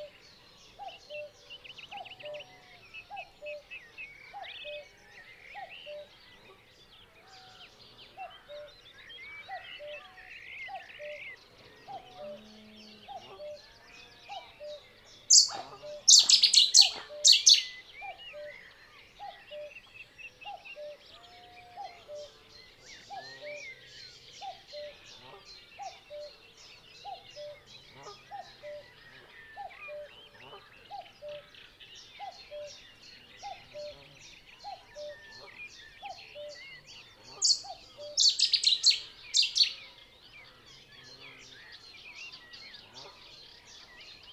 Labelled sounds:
Cetti's Warbler (Cettia cetti)
- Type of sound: song